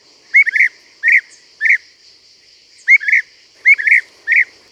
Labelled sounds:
European Bee-eater (Merops apiaster)
- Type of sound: call
- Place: Générac, Gard, Occitanie, France
- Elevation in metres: 90
- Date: 2017-07-22 20:30